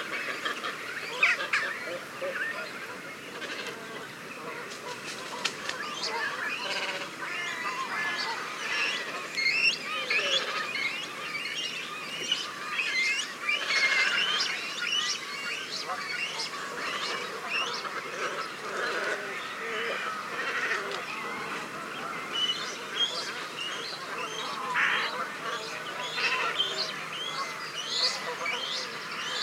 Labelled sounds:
Great Cormorant (Phalacrocorax carbo)
- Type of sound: call